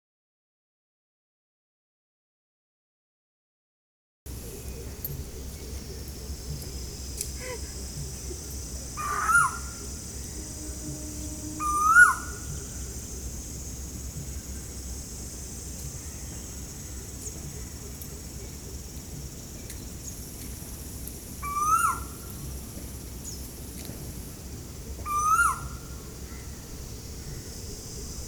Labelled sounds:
Asian Koel (Eudynamys scolopaceus)
- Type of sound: call
- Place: Ezhimala, Kannur, Kerala, India
- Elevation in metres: 80
- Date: 2019-05-23 07:00